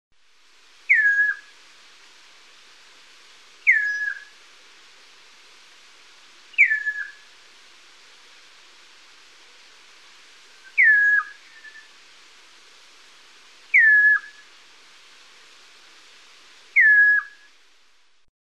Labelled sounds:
Chestnut-crowned Antpitta (Grallaria ruficapilla)
- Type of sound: call
- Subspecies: ruficapilla
- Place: Santo Domingo: Chiriboga road at 1800-1900 m, Ecuador
- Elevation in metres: 1900